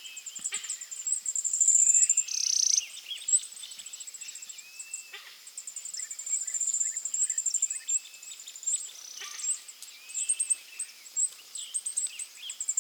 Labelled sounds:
Red-throated Twinspot (Hypargos niveoguttatus)